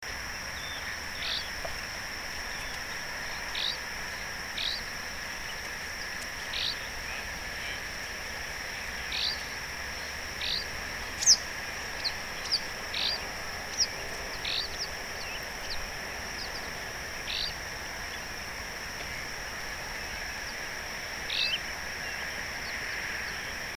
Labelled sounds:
Broad-billed Sandpiper (Calidris falcinellus)
- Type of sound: call
- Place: Poti, Samegrelo-Zemo Svaneti, Georgia
- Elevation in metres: 0
- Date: 2016-09-16 11:00